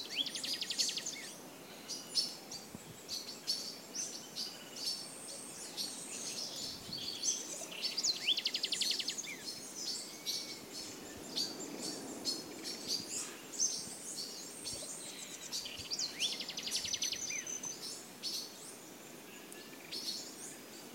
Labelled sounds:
House Wren (Troglodytes aedon)
- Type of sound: song